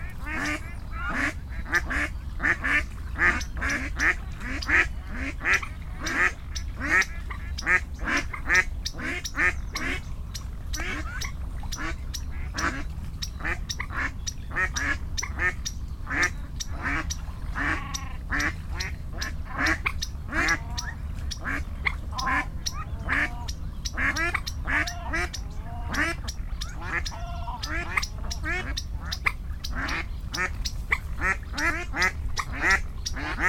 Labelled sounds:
Mallard (Anas platyrhynchos)
- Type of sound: alarm call
- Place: Jakubovské rybníky, Slovakia
- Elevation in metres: 146
- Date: 2012-06-19 6:57
- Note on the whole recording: warning call about 20 ex